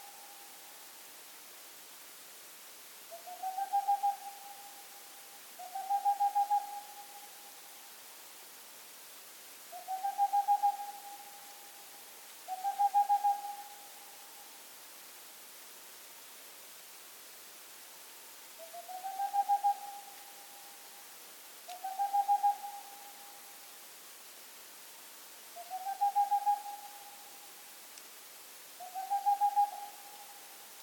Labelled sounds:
Boreal Owl (Aegolius funereus)
- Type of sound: song